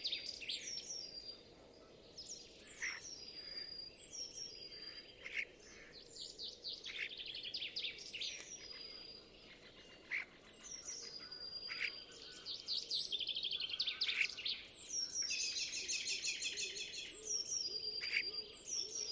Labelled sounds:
Common Starling (Sturnus vulgaris)
- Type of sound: song